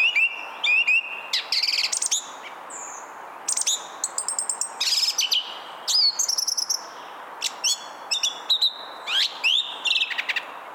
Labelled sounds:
Song Thrush (Turdus philomelos)
- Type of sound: song